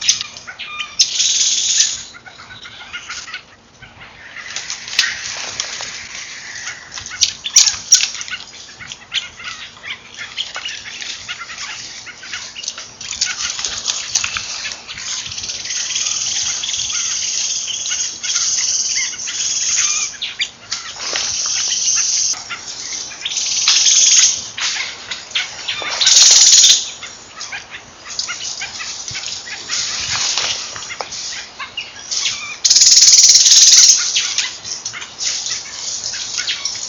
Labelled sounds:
Snowy-throated Babbler (Stachyris oglei)